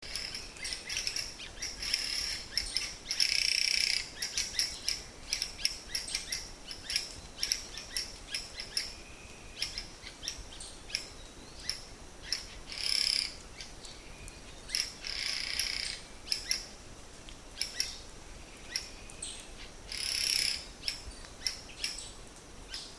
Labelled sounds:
Crested Guineafowl (Guttera pucherani)
- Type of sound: Call
- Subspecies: verreauxi
- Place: Kakamega Forest Reserve, Kenya
- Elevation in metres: 1600
- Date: 2012-04-07
- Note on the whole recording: Flock of about 12 birds foraging at edge of rainforest in thicket